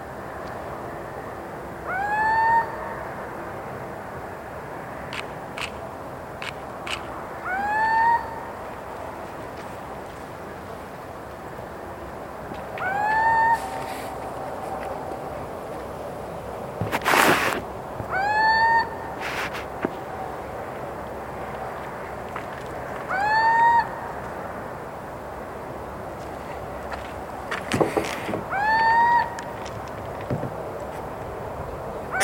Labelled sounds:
Little Owl (Athene noctua)
- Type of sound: call